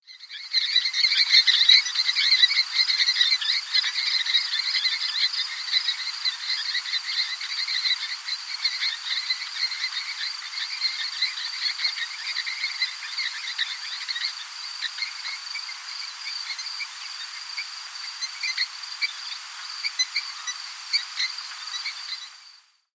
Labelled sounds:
Quailfinch (Ortygospiza atricollis)
- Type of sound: flight call
- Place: Shaw Park, Bathurst District, Eastern Cape, South Africa
- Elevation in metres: 70
- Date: 2017-02-09 06:23
- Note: Flock of birds circling around and then settling